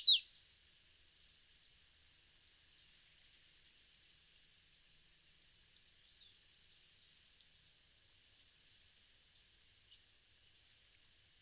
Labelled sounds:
Mangrove Warbler (Setophaga petechia)
- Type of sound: song